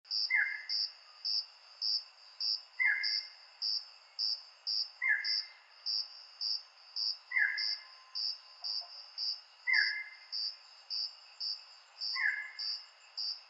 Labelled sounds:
Barred Forest Falcon (Micrastur ruficollis)
- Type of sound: call
- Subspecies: zonothorax
- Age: adult
- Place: Sadiri Lodge, Bolivia
- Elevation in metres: 900
- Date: 2023-11-03 05:27
- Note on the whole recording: not seen; dawn calling